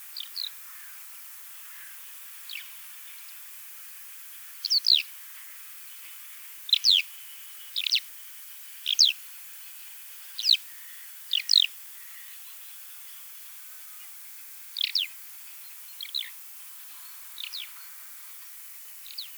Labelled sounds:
Eurasian Skylark (Alauda arvensis)
- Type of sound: flight call
- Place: Feldmark Hofstetten, Landsberg am Lech, Upper Bavaria, Bavaria, Germany
- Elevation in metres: 650
- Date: 2022-10-07 10:34
- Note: migrating Skylark, overflying